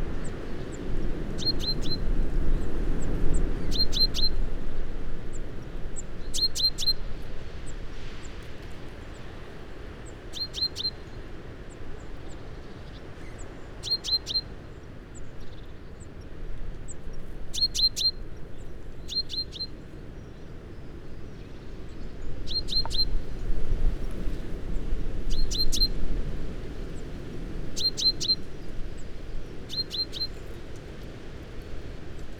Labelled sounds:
Great Tit (Parus major)
- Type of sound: call